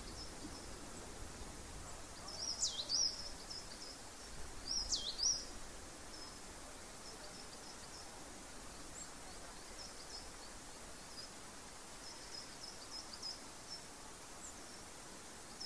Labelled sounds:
Coal Tit (Periparus ater)